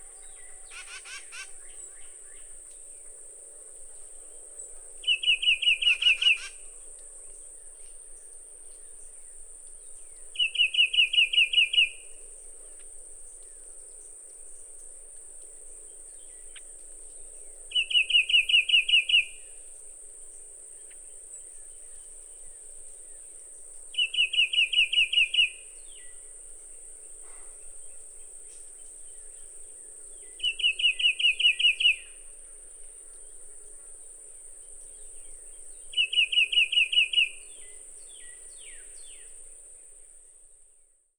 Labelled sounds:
Black-crested Titmouse (Baeolophus atricristatus)